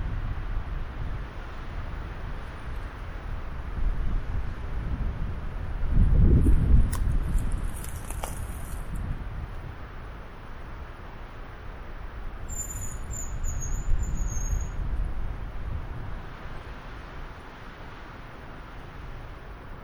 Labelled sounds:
Hazel Grouse (Tetrastes bonasia)
- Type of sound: song